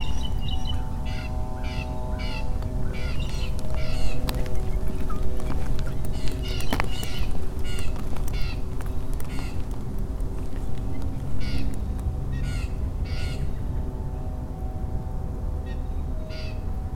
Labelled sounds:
Blue Jay (Cyanocitta cristata)
- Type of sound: call, song
- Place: South end of Lakeview Rd, Bloomington, Hennepin County, Minnesota, United States
- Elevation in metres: 260
- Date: 2020-06-05 10:30
- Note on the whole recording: Three birds